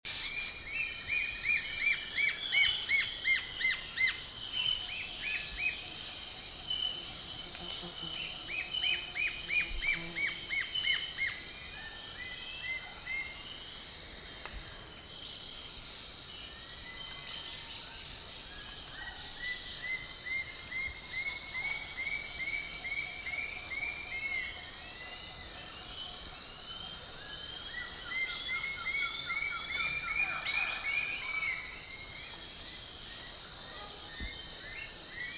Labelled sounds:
White-flanked Antwren (Myrmotherula axillaris)
- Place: PNN Chiribiquete, cunaré- Amú, Colombia
- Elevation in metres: 350
- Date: 2001-01-02